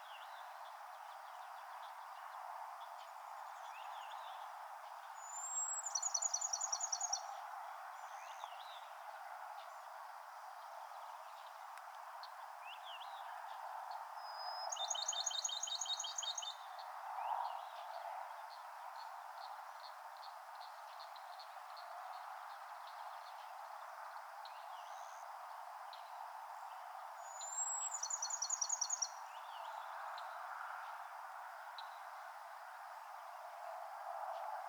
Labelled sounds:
Bachman's Sparrow (Peucaea aestivalis)
- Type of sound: song